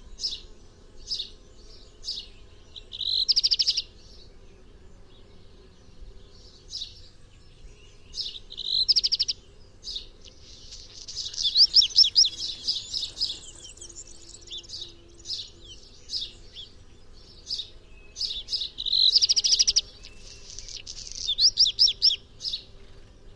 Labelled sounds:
Black Redstart (Phoenicurus ochruros)
- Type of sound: song